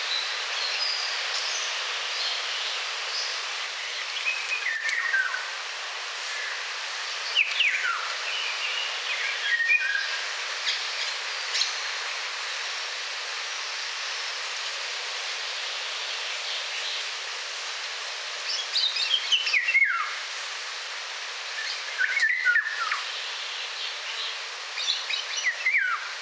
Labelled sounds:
Eurasian Golden Oriole (Oriolus oriolus)